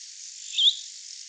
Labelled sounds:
Common Rosefinch (Carpodacus erythrinus)
- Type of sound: call
- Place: Numrog Gol, Mongolia
- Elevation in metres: 999
- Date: 2010-08-10 10:45